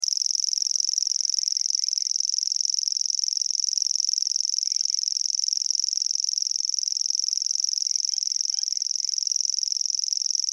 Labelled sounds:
Common Grasshopper Warbler (Locustella naevia)
- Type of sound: song
- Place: Ryholm, Västergötland, Sweden
- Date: 2007-05-25